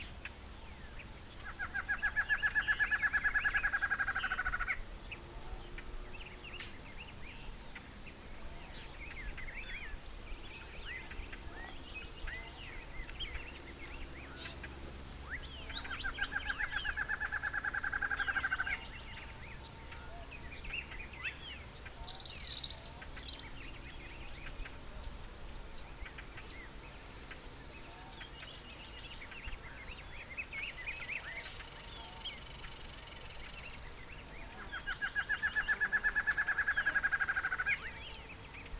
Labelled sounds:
Barred Antshrike (Thamnophilus doliatus)
- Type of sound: song
- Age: adult
- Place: La Paz, Departamento de La Paz, Honduras
- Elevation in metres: 600
- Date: 2023-03-11 10:30